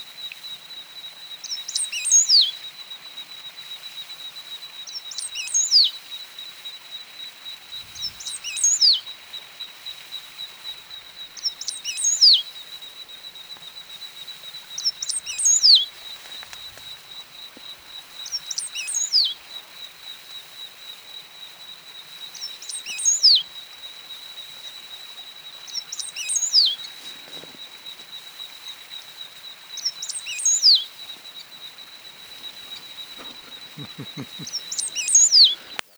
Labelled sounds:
Pampa Finch (Embernagra platensis)
- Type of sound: song